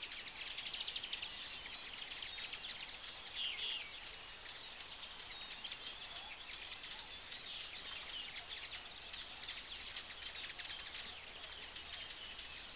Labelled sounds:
Common Linnet (Linaria cannabina)